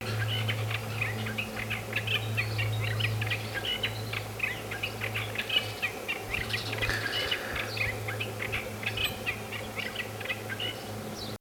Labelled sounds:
Olive-tree Warbler (Hippolais olivetorum)
- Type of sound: call
- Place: Kerkira (near Poulades), Ionian Islands, Peloponnisos Dytiki Ellada ke Ionio, Greece
- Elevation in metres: 130
- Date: 2013-05-09 14:00